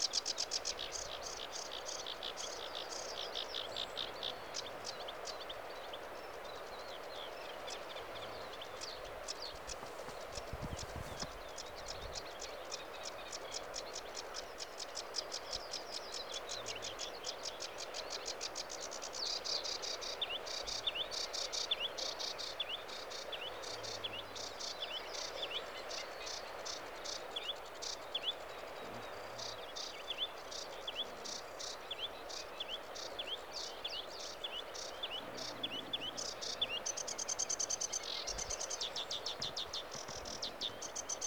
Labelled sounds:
Sedge Warbler (Acrocephalus schoenobaenus)
- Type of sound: song